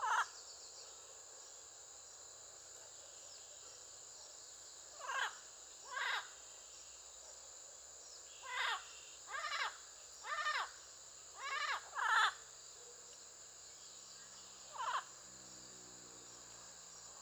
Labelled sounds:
Yellow-headed Amazon (Amazona oratrix)
- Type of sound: call